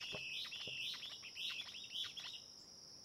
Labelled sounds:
Yellow-bellied Elaenia (Elaenia flavogaster)
- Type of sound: song
- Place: Agrado, Huila, Colombia
- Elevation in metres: 750
- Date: 2015-07-23 09:00